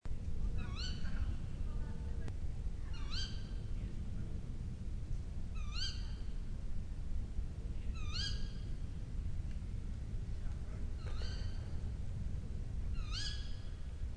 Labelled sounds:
Tawny Owl (Strix aluco)
- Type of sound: call
- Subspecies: aluco
- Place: Urshelskiy, Gus-Khrustalny District, Vladimirskaya oblast, Russian Federation
- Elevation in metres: 70
- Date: 2007-09-30 04:00